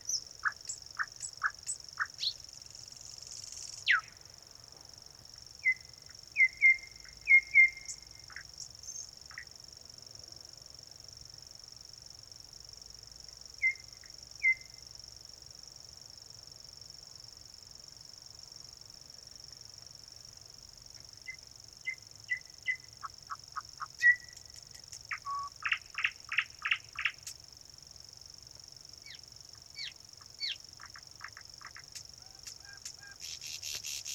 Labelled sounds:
Thrush Nightingale (Luscinia luscinia)
- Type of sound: song